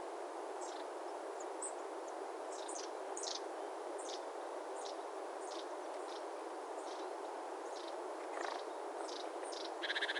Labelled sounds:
Long-tailed Tit (Aegithalos caudatus)